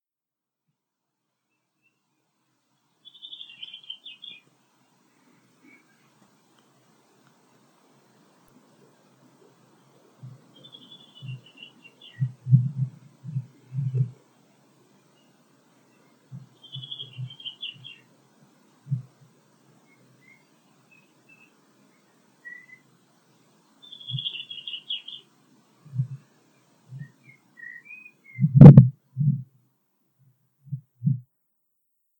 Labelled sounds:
Common Chaffinch (Fringilla coelebs)
- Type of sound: song
- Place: Ostholstein (near Ahrensbök), Schleswig-Holstein, Germany
- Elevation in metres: 50
- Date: 2020-05-04 13:00